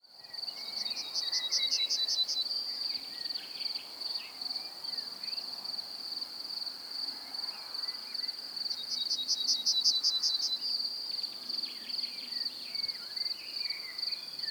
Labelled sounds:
Yellowhammer (Emberiza citrinella)
- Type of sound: song
- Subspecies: citrinella
- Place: Anterrieux, Cantal, Auvergne-Rhône-Alpes, France
- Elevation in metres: 1000
- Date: 2016-06-05 20:30